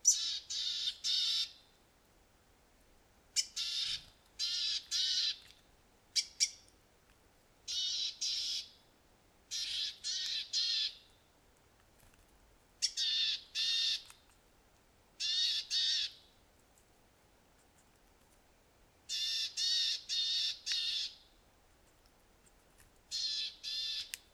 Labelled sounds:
Willow Tit (Poecile montanus)
- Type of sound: call